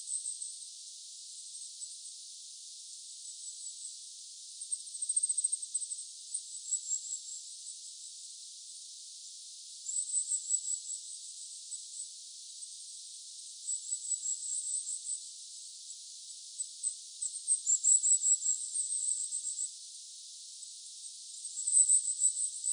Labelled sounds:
Goldcrest (Regulus regulus)
- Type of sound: call